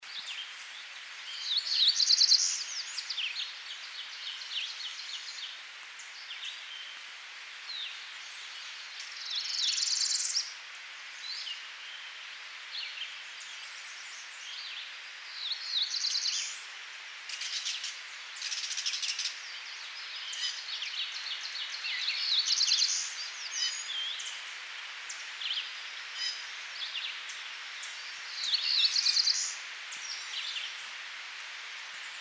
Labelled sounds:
Cerulean Warbler (Setophaga cerulea)
- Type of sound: song
- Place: S of Old Mine Rd X Millbrook Rd, Delaware Water Gap area, Warren Co., NJ, United States
- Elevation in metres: 130
- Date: 2012-05-18 10:45
- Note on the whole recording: Response to playback from a male about 12m up in sycamore along creek with open second growth vegetation